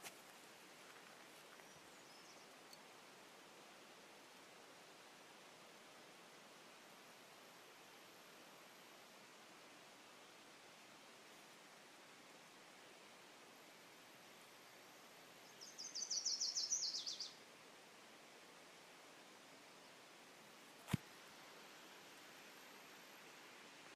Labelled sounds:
Nashville Warbler (Leiothlypis ruficapilla)
- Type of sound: song
- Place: Clearwater National Forest (near Kooskia), Idaho County, Idaho, United States
- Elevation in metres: 1300
- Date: 2014-06-06 10:00